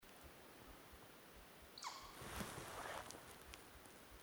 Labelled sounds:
Boreal Owl (Aegolius funereus)
- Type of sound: alarm call
- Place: Noteć Forest (near Nowoskłoniec), Poland
- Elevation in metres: 70
- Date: 2020-03-18 20:30